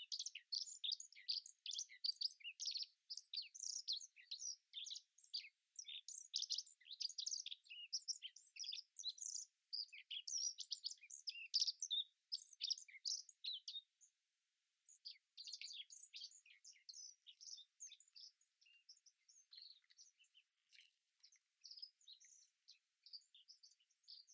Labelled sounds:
Black-faced Bunting (Emberiza spodocephala)
- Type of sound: song